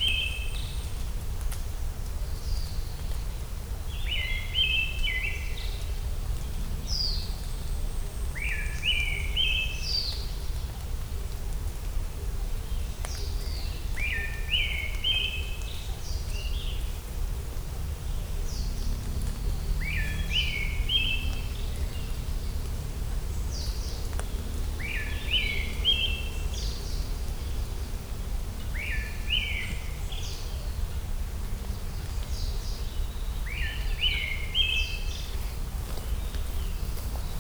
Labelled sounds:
Pale Thrush (Turdus pallidus)
- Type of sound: song